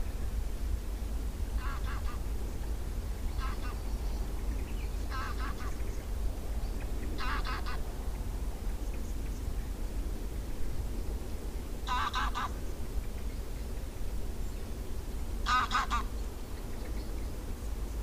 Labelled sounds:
Greylag Goose (Anser anser)
- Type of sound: flight call
- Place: Strandcamping Groede, camping in Zeeland direct aan zee (near Groede), Sluis, Zeeland, Netherlands
- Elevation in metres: 0
- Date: 2020-10-18 07:48
- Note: De opname is niet aangepast. Biotoop bestaat uit velden omzoomd door struiken en bomen die beschutting bieden, omgeven door: oevers en rietmoerassen, zoet open water, schorren, slikken, duinlandschap en zeekust